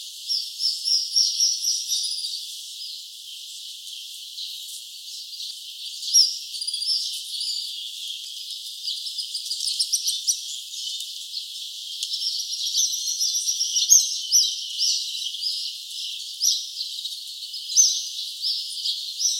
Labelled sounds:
House Swift (Apus nipalensis)
- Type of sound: flight call
- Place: Bangkok, Krung Thep Maha Nakhon, Thailand
- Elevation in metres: 10
- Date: 2017-01-31 11:30